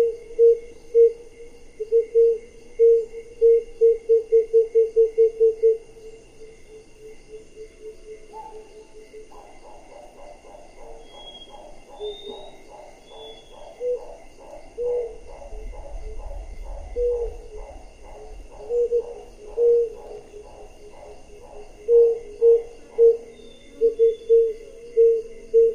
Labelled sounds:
Tambourine Dove (Turtur tympanistria)
- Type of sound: song